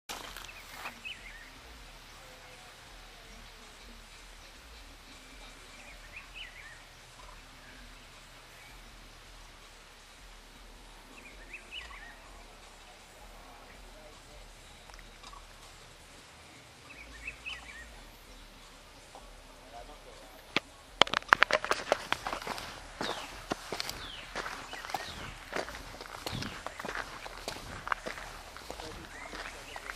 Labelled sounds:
Rufous-browed Peppershrike (Cyclarhis gujanensis)
- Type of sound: song
- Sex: male
- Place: Belize District, Belize
- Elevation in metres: 10
- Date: 2016-12-31 10:30